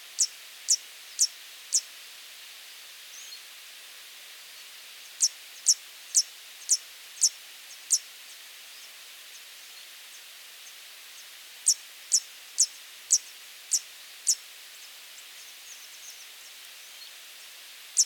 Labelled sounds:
Sparkling Violetear (Colibri coruscans)
- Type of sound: song